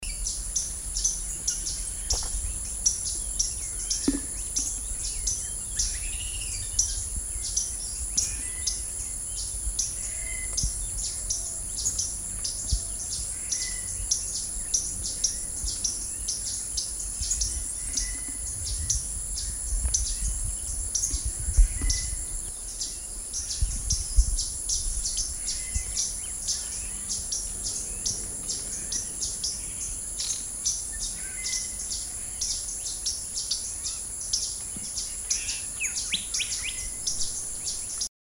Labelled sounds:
MacGillivray's Warbler (Geothlypis tolmiei)
- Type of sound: call
- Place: Lo de Marcos, Bahía de Banderas, Nayarit, Mexico
- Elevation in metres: 10
- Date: 2015-10-12 09:30